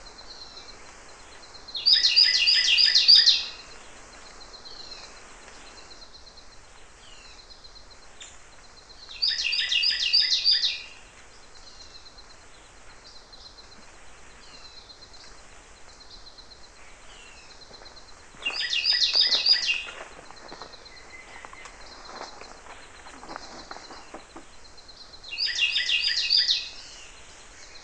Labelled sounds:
Carolina Wren (Thryothorus ludovicianus)
- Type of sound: song
- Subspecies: albinucha
- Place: Felipe Carillo, Quintana Roo 0 -, Mexico
- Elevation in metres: 100
- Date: 1998-11-19 09:00